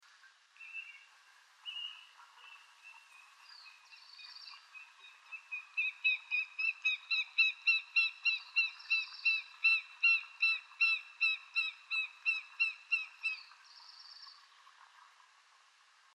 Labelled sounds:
Northern Goshawk (Accipiter gentilis)
- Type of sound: call
- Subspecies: apache
- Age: juvenile
- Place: Madera, Madera, Chihuahua, Mexico
- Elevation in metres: 2200
- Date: 2021-08-12 08:39
- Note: juvenile calling near its nest; fledged, but still hanging around; loud creek